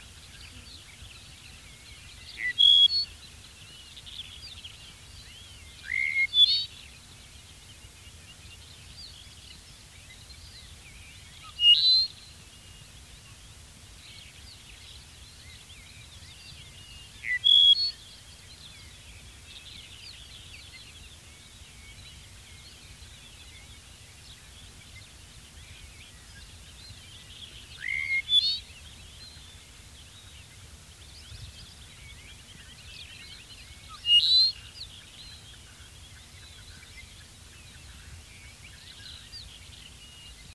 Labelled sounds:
Dupont's Lark (Chersophilus duponti)
- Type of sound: song